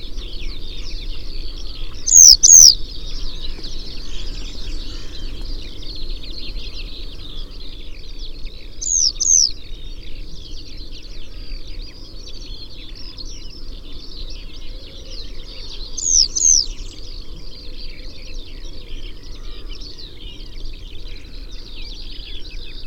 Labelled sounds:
Western Yellow Wagtail (Motacilla flava)
- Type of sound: call